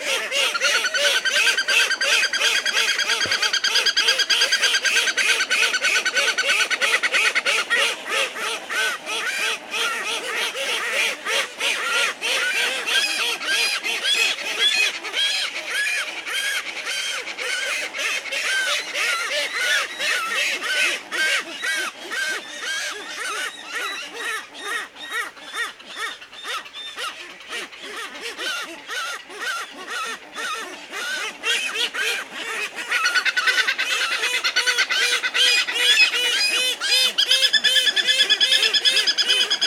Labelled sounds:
Westland Petrel (Procellaria westlandica)